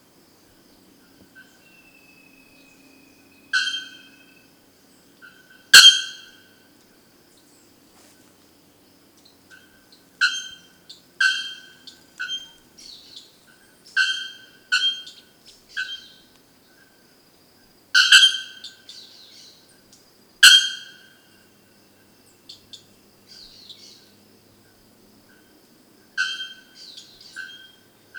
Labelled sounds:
Bare-throated Bellbird (Procnias nudicollis)